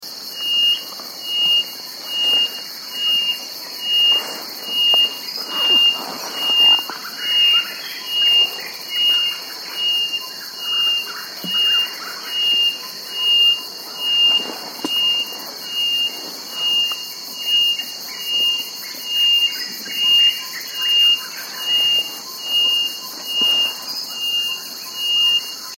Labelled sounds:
Black-faced Rufous Warbler (Bathmocercus rufus)
- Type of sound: song
- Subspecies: vulpinus
- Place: Bwindi-Impenetrable National Park, Buhoma, Uganda
- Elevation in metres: 1500
- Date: 2014-01-22